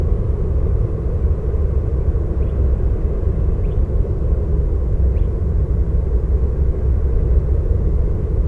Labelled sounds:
Spotted Crake (Porzana porzana)
- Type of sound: nocturnal flight call
- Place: Devesa de L'Albufera, Valencia, Spain
- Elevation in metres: 0
- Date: 2022-05-06 05:00